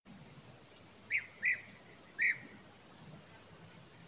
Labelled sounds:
European Bee-eater (Merops apiaster)
- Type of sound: flight call
- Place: Sikirevci, Općina Sikirevci, Brodsko-posavska županija, Croatia
- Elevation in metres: 80
- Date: 2021-08-18 17:00